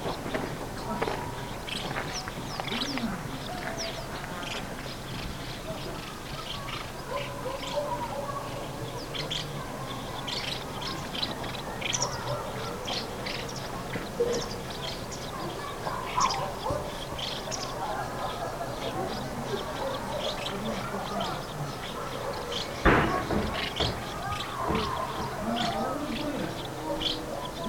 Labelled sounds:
Common House Martin (Delichon urbicum)